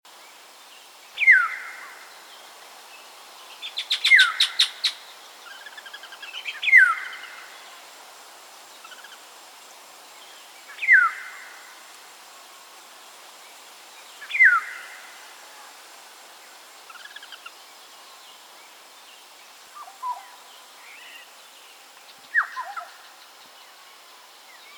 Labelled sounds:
Black-headed Oriole (Oriolus larvatus)
- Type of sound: song
- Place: Ecoboma Lodge, Manyara Region, Tanzania
- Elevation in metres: 950
- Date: 2017-11-02 07:19